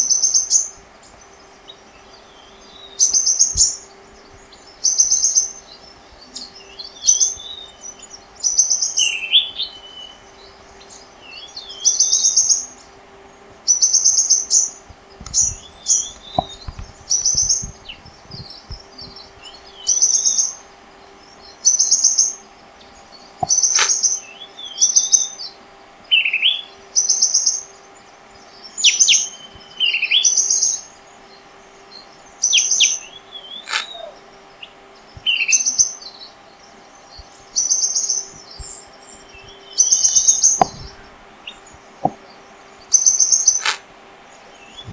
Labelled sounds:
Green-tailed Sunbird (Aethopyga nipalensis)
- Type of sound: call
- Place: Ang Ka Summit Trail, Doi Inthanon National Park, Thailand
- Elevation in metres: 2600
- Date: 2022-02-27 08:00